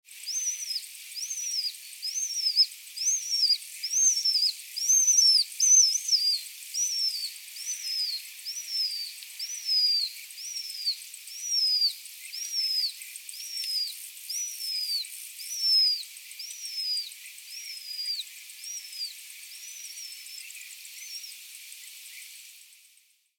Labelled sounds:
Montagu's Harrier (Circus pygargus)
- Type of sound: begging call, flight call
- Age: juvenile
- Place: Općina Pag, Zadarska županija, Croatia
- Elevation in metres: 10
- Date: 2021-08-18 11:00